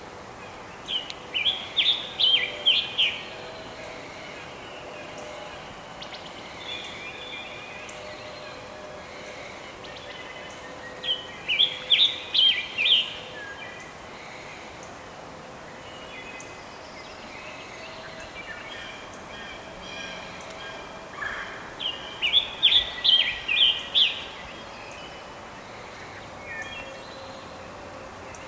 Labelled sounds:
Scarlet Tanager (Piranga olivacea)
- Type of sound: song
- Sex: male
- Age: adult
- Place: Whitewater Township (near Cleves), Hamilton County, Ohio, United States
- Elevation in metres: 240
- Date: 2024-04-16 10:38
- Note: Male singing from lower branches of mid-canopy in Black Maple in deciduous woodland